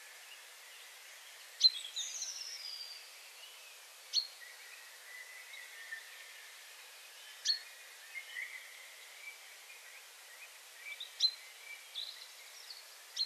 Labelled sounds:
Common Chaffinch (Fringilla coelebs)
- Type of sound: song